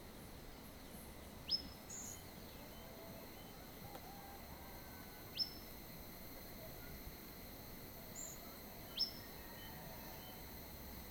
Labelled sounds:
Cardinal Myzomela (Myzomela cardinalis)
- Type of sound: call